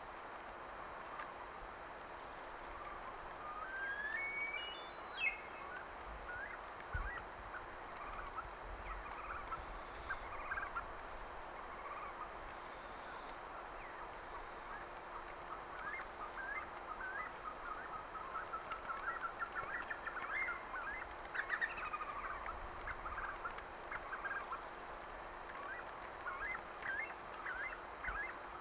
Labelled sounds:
Caucasian Snowcock (Tetraogallus caucasicus)
- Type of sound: song